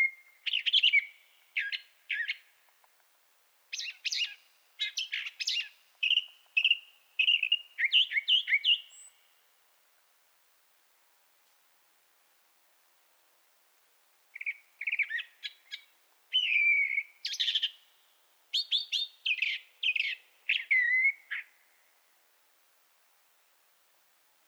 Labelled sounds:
Crissal Thrasher (Toxostoma crissale)
- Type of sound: song